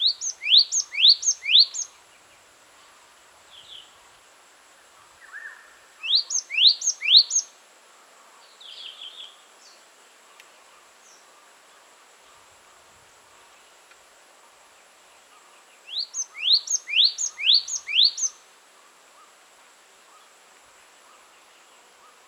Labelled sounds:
Japanese Tit (Parus minor)
- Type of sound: song